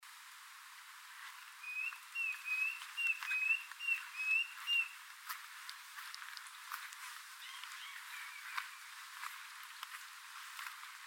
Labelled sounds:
Klaas's Cuckoo (Chrysococcyx klaas)
- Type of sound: song
- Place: Inhaca island, Mozambique
- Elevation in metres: 50
- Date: 2018-11-14 09:00
- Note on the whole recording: Editing: High-pass filter, cutoff frequency 1kHz, some amplification. Equipment: Olympus WS-822 digital recorder with internal microphone